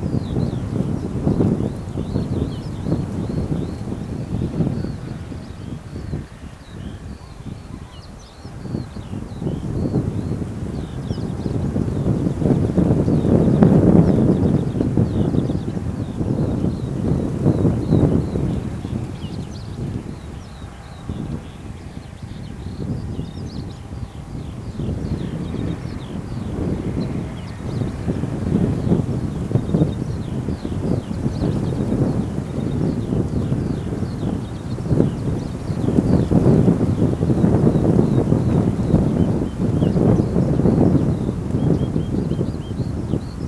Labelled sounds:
Eurasian Skylark (Alauda arvensis)
- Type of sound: song